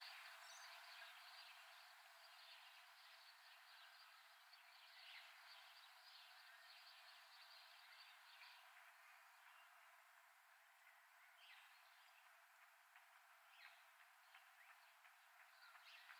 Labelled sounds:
House Sparrow (Passer domesticus)
- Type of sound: song
- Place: Bobingen / Schwettinger -in Bayern, Germany
- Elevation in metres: 516
- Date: 2021-02-09